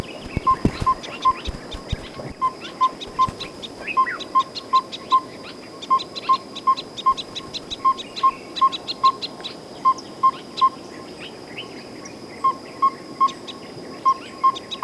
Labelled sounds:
Yellow-rumped Tinkerbird (Pogoniulus bilineatus)
- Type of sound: song
- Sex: female, male
- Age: adult
- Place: Highridge (near Nairobi), Westlands, Nairobi County, Kenya
- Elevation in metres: 1700
- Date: 2023-06-08 07:00